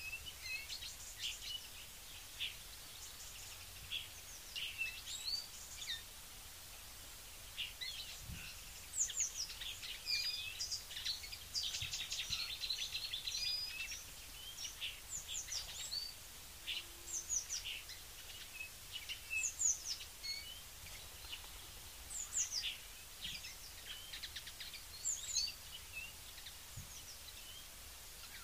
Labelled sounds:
Common Linnet (Linaria cannabina)